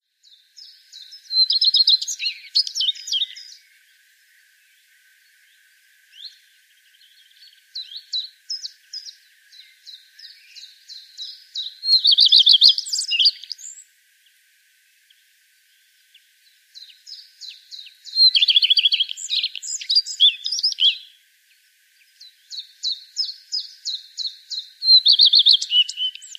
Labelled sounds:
Common Redstart (Phoenicurus phoenicurus)
- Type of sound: song, subsong
- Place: Kaserne-Sued, Heide, Dithmarschen, Schleswig-Holstein, Germany
- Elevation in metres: 10
- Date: 2013-04-20 09:51
- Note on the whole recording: On the border of park-like military larea and meadows, with trees and shrubs. Note some subsong-like song extensions